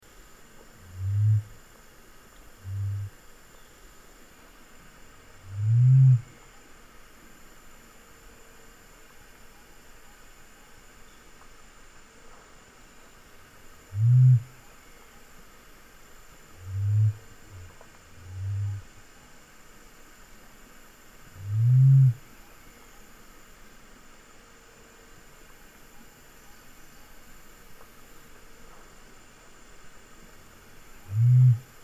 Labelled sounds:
Great Curassow (Crax rubra)
- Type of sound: song
- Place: Las Esquinas Rainforest Lodge, Puntarenas, Costa Rica
- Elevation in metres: 100
- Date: 2011-02-07 09:00
- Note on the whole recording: natural vocalization; partial? song from a bird about 8m up in a tree